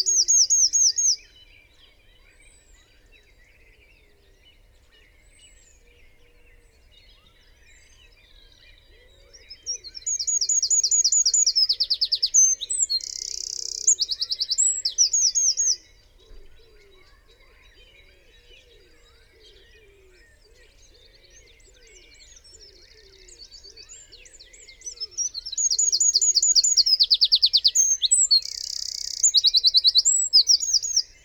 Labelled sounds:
Eurasian Wren (Troglodytes troglodytes)
- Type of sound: song